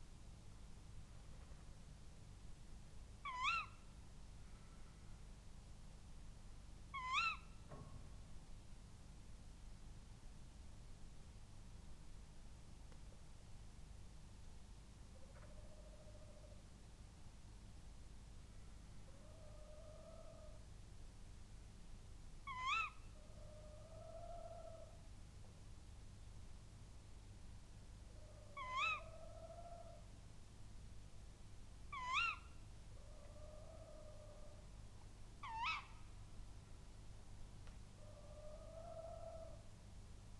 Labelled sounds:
Tawny Owl (Strix aluco)
- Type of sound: call